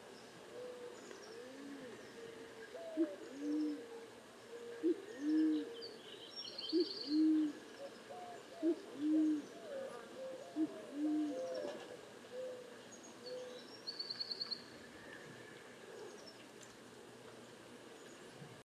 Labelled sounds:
Band-tailed Pigeon (Patagioenas fasciata)